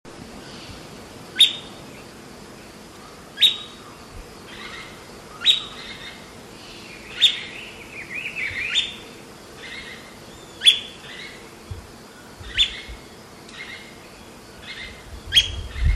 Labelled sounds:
Olivaceous Woodcreeper (Sittasomus griseicapillus)
- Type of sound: call
- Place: Reserva Ecológica de Guapiaçu, RJ, Brazil